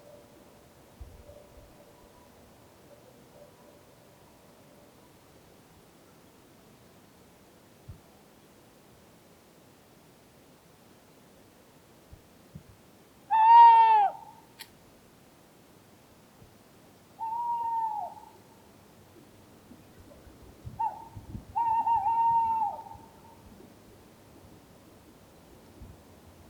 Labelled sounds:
Tawny Owl (Strix aluco)
- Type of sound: song